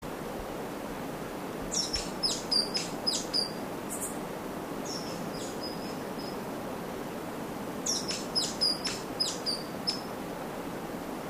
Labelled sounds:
Golden-tailed Sapphire (Chrysuronia oenone)
- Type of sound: song
- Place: V/Campucana Mocoa, Putumayo, Colombia
- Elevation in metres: 1100
- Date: 2016-01-26 09:00